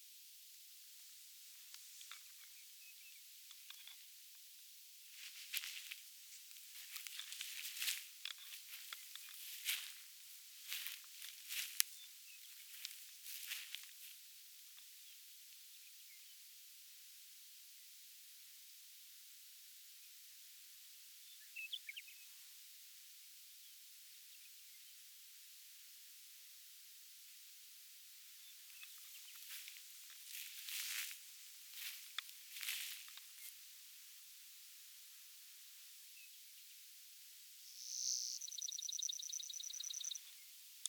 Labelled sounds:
Brewer's Sparrow (Spizella breweri)
- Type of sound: song